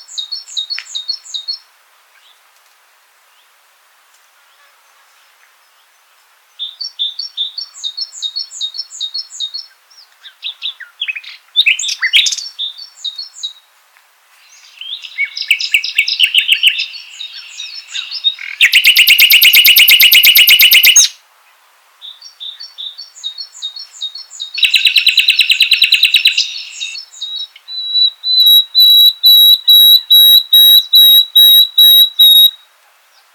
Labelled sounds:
Common Nightingale (Luscinia megarhynchos)
- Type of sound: song